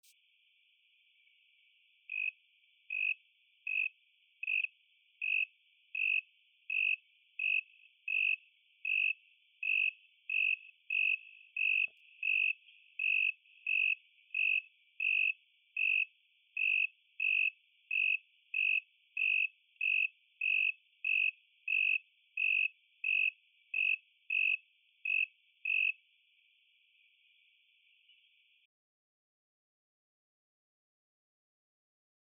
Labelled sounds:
Oecanthus euryelytra
- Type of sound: calling song
- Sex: male
- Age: adult
- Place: Tambon Mae Win, Amphoe Mae Wang, Chang Wat Chiang Mai, Thailand
- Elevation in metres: 480
- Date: 2019-02-18 18:00